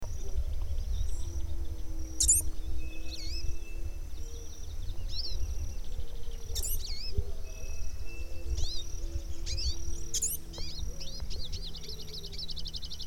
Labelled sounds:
Hooded Siskin (Spinus magellanicus)
- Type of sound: song
- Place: Forestal Belga (Cruce Caballero), San Pedro, Misiones, Argentina
- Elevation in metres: 420
- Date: 2019-10-20 10:00
- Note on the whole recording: BLL536-17 "AVES ARGENTINAS/AOP Inventario Fauna"